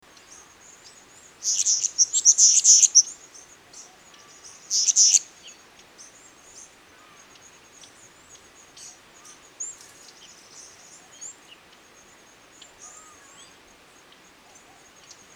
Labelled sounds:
Black-winged Red Bishop (Euplectes hordeaceus)
- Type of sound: call, song
- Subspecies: craspedopterus
- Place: Gibe Gorge, Ethiopia
- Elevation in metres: 1600
- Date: 2015-01-12 08:50
- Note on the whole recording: song and calls from a non-breeding plumaged (probable male) bird that was part of a small flock in a weed-choked drainage through disturbed thornscrub